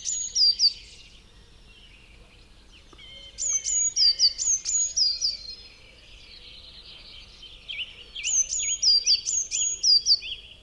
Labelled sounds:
Eurasian Blue Tit (Cyanistes caeruleus)
- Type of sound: call